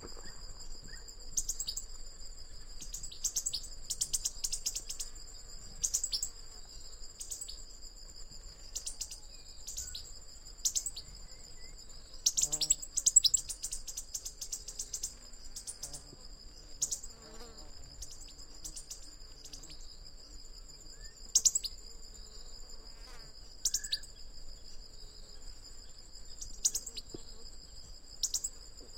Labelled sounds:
Black-chested Sparrow (Peucaea humeralis)
- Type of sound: call